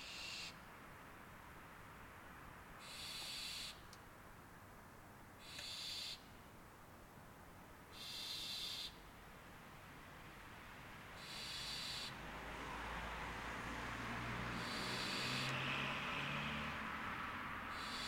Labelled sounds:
Western Barn Owl (Tyto alba)